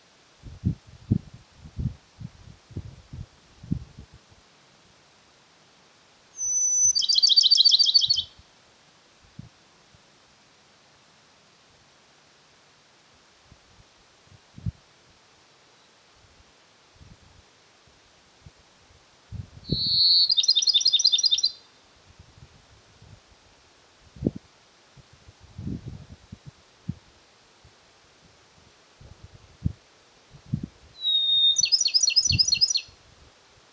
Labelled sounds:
Bachman's Sparrow (Peucaea aestivalis)
- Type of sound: song